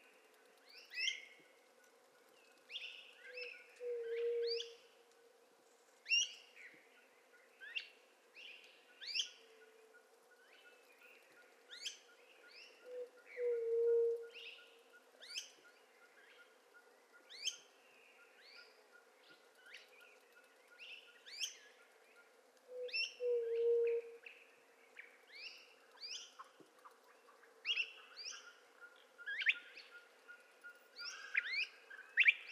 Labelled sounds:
White-tipped Dove (Leptotila verreauxi)
- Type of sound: song